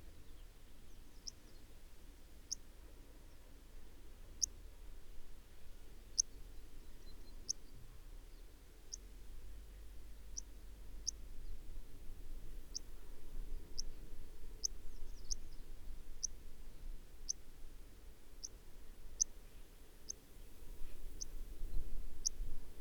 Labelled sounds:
Corn Bunting (Emberiza calandra)
- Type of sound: call